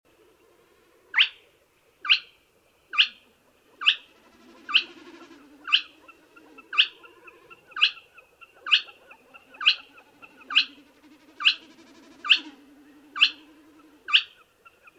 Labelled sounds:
Spotted Crake (Porzana porzana)
- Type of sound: song
- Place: Ryholm, Västergötland, Sweden
- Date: 2011-04-20 21:40